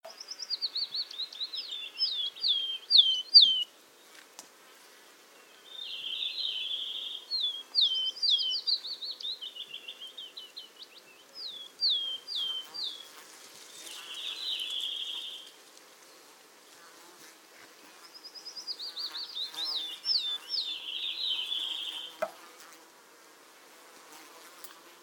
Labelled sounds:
Willow Tit (Poecile montanus)
- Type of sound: song
- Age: adult
- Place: Flatanger kommune, Trøndelag, Norway
- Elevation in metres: 200
- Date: 2020-06-18 15:00